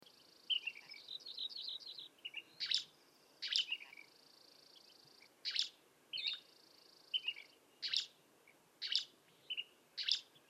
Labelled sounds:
Black-throated Grey Warbler (Setophaga nigrescens)
- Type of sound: dawn song
- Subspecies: halseii
- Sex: male
- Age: adult
- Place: Upper Eagle Creek, Greenlee County, Arizona, United States
- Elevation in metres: 1600
- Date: 2020-05-27 04:47
- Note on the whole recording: interval shortened at 0:51; not seen; singing from pinyon-juniper woodland, giving a dawn song type of song; a few good songs, but mostly overwhelmed by other birds, perhaps best after 2:25